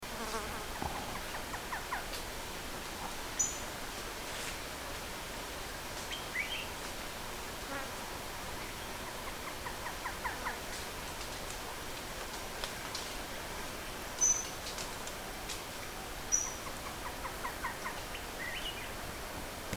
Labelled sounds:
Orange-breasted Trogon (Harpactes oreskios)
- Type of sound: song
- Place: Sangkrous Preychheu Community Forest, Cambodia
- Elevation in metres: 60
- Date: 2010-11-12 06:50
- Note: the song of this trogon is particularly quiet and easily overlooked